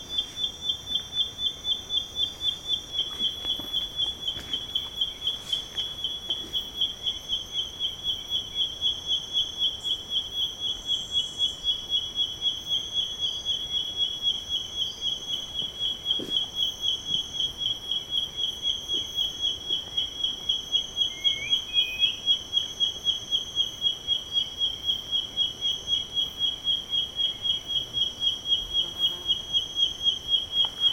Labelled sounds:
Olive-green Camaroptera (Camaroptera chloronota)
- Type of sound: song
- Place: Bwindi Impenetrable National Park, Kanungu, Western Region, Uganda
- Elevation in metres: 1800
- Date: 2020-03-06 12:00